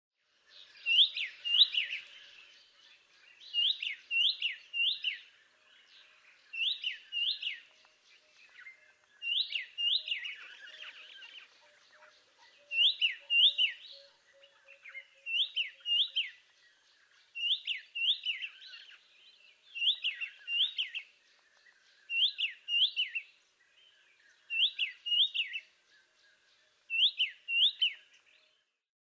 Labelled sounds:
White-browed Scrub Robin (Cercotrichas leucophrys)
- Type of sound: song
- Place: Mkhuze Game Reserve, Kwazulu-Natal, South Africa
- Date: 2014-11-04 06:00